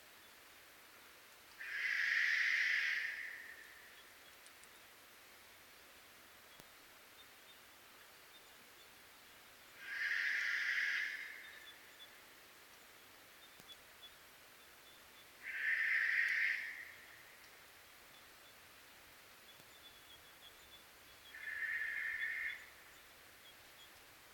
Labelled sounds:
Australian Masked Owl (Tyto novaehollandiae)
- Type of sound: call
- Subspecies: novaehollandiae
- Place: Dharug National Park (near Gunderman), New South Wales, Australia
- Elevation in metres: 220
- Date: 2012-08-15 21:00
- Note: Gaps between calls were longer and have been reduced - original recording available